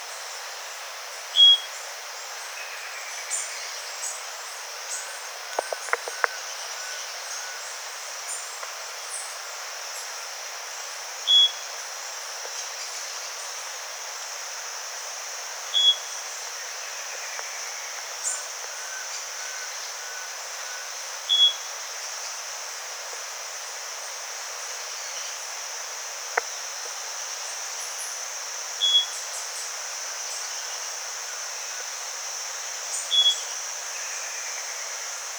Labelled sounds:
Fiery-capped Manakin (Machaeropterus pyrocephalus)
- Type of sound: song
- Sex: male
- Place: Quebrada Mishquiyacu, Moyobamba, San Martin, Peru
- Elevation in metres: 1100
- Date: 2023-11-16 09:30